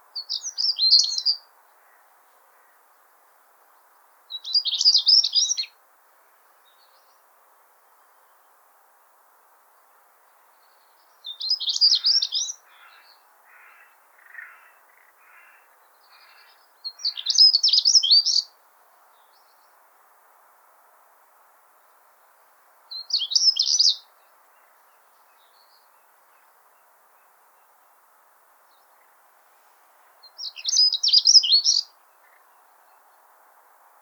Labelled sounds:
European Stonechat (Saxicola rubicola)